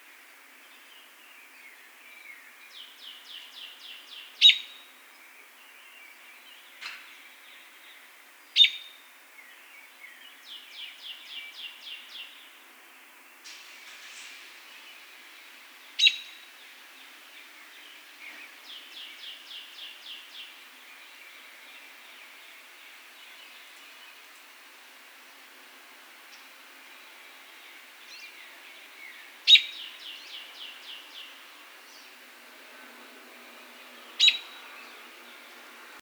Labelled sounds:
American Robin (Turdus migratorius)
- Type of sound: call